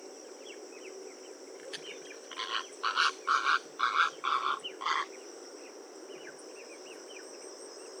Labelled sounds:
Purple Heron (Ardea purpurea)
- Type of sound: alarm call, flight call
- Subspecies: manilensis
- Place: Mai Po Nature Reserve, New Territories, Hong Kong, China
- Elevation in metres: 10
- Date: 2021-11-18 18:00
- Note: One of two flushed. 8dB NR, 24dB HP 300Hz